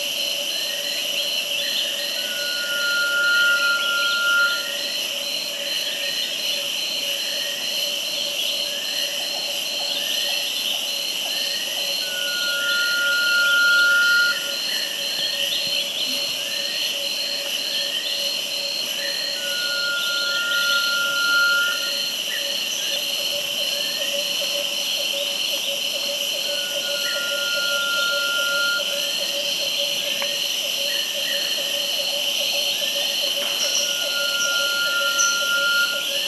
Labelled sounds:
Blue-banded Pitta (Erythropitta arquata)
- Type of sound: song